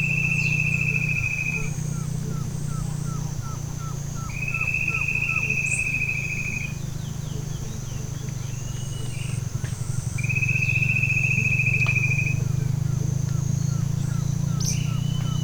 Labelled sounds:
Trilling Gnatwren (Ramphocaenus melanurus)
- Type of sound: song